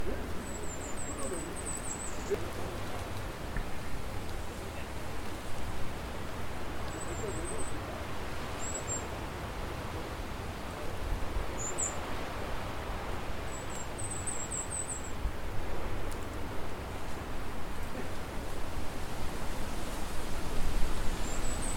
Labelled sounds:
Common Firecrest (Regulus ignicapilla)
- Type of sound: call, song
- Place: Castell Vilanova d'Escornalbou, Spain
- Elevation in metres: 600
- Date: 2020-08-04 09:30
- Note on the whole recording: very windy; unusually cold just below 20 degrees C whilst on the coast it was well over 20 degrees C; shortened intervals between vocalizations; two specimens on pine tree branches